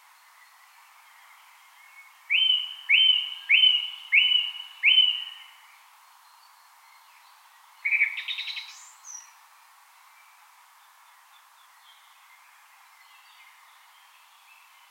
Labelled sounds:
Song Thrush (Turdus philomelos)
- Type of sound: song